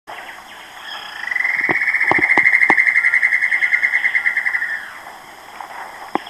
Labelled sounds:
Cinnamon-throated Woodcreeper (Dendrexetastes rufigula)
- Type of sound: song
- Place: Tahuayo Lodge, Loreto, Peru
- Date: 2002-08-16